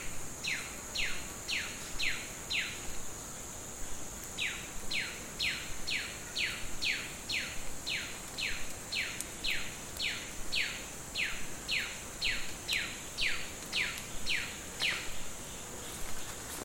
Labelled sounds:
Red-eyed Puffback (Dryoscopus senegalensis)
- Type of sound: call